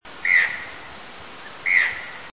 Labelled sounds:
Channel-billed Toucan (Ramphastos vitellinus)
- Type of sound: song
- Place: Suriname